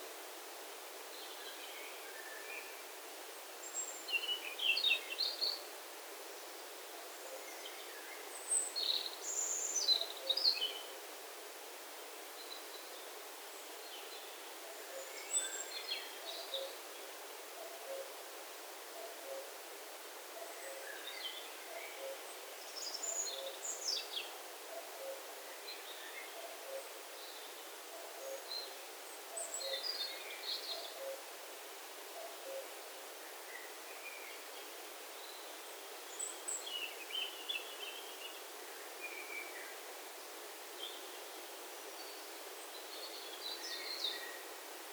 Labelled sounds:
European Robin (Erithacus rubecula)
- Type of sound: song